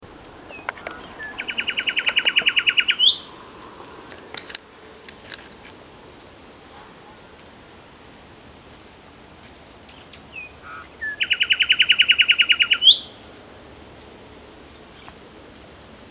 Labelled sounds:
Banded Wren (Thryophilus pleurostictus)
- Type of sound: song
- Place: Managua, Nicaragua
- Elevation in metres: 320
- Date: 2016-07-15 16:30